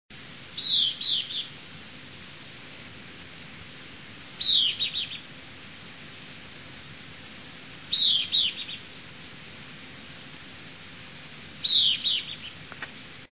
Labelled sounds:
Euler's Flycatcher (Lathrotriccus euleri)
- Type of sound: song
- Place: Mogi das Cruzes, Sao Paolo State, Brazil
- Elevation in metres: 700
- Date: 2003-11-15